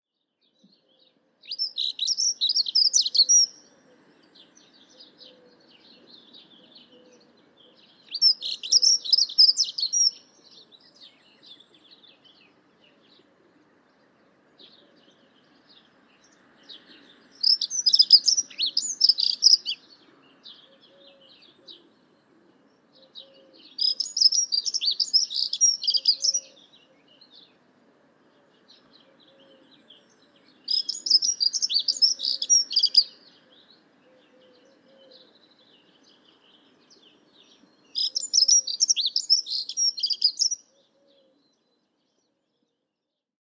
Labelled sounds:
Dunnock (Prunella modularis)
- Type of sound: song
- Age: adult
- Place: Arrondissement de Périgueux (near Villetoureix), Dordogne, Nouvelle-Aquitaine, France
- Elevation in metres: 60
- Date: 2024-03-22 09:18